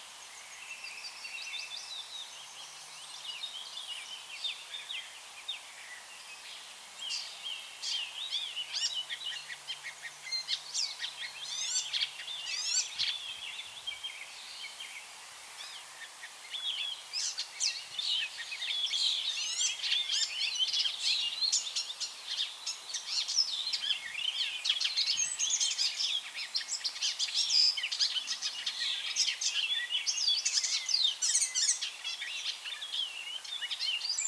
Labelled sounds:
Icterine Warbler (Hippolais icterina)
- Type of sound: song